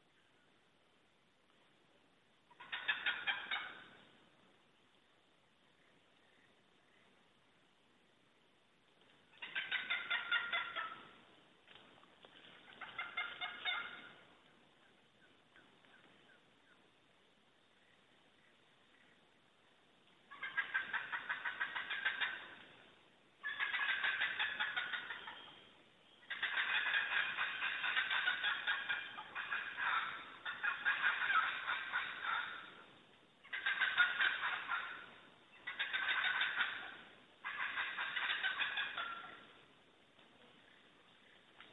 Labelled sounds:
Red-throated Caracara (Ibycter americanus)
- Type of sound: song